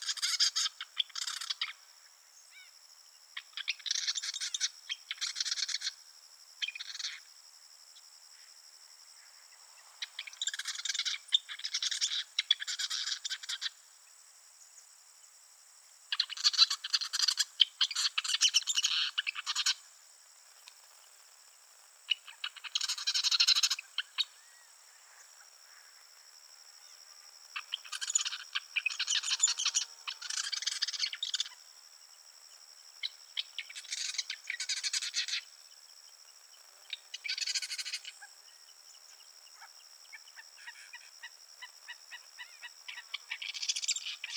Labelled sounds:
Marsh Wren (Cistothorus palustris)
- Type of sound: subsong